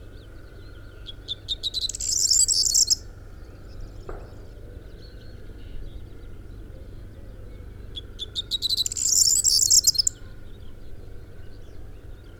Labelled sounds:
Corn Bunting (Emberiza calandra)
- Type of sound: song